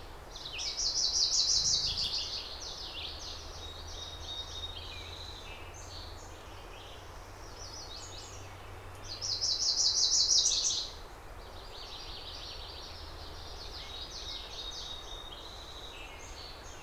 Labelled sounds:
MacGillivray's Warbler (Geothlypis tolmiei)
- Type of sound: song